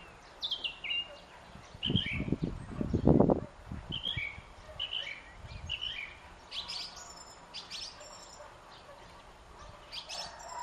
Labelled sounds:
Song Thrush (Turdus philomelos)
- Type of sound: song